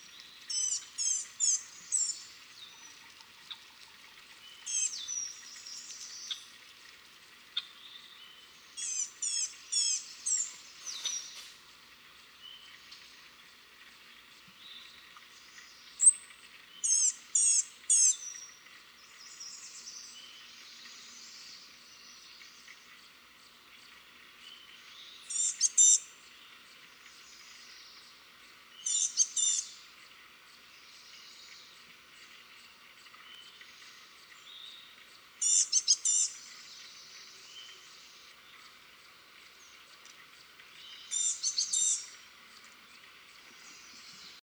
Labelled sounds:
Blue-grey Gnatcatcher (Polioptila caerulea)
- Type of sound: song